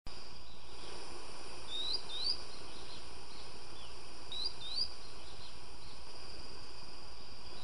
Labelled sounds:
Mishana Tyrannulet (Zimmerius villarejoi)
- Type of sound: song
- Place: Allpahuayo-Mishana Reserve, Loreto, Peru
- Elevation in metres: 100